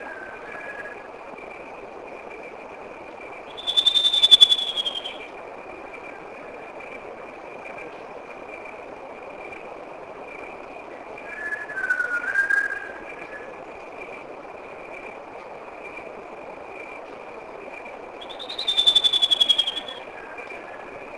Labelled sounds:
Slaty-crowned Antpitta (Grallaricula nana)
- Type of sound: song
- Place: La Mucuy, Sierra Nevada NP, Merida, Venezuela
- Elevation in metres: 2100